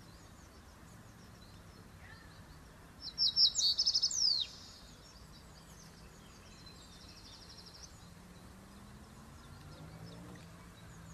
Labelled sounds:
Common Reed Bunting (Emberiza schoeniclus)
- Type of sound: song